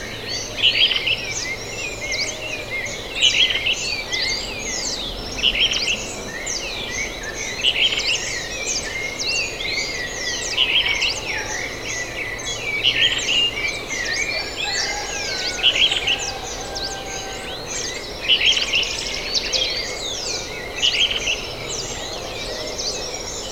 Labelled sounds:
Large Elaenia (Elaenia spectabilis)
- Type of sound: dawn song